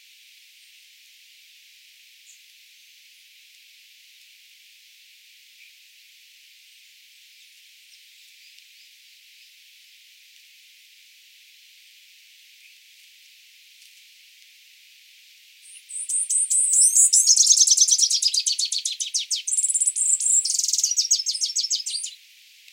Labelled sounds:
Yellow-headed Brushfinch (Atlapetes flaviceps)
- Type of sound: song